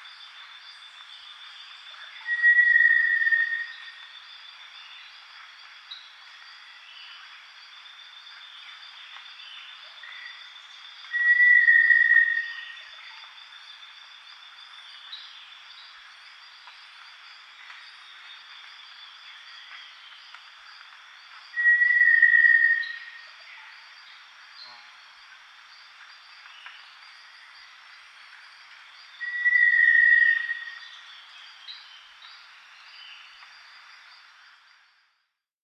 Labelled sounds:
Little Tinamou (Crypturellus soui)
- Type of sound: song